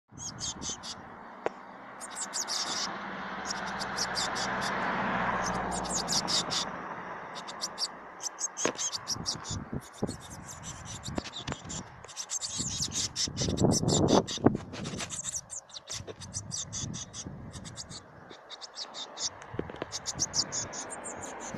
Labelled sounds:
Eurasian Blue Tit (Cyanistes caeruleus)
- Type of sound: young in the nest
- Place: Saint-Quay-Portrieux, Côtes-d'Armor, Bretagne, France
- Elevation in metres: 40
- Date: 2017-05-14 16:10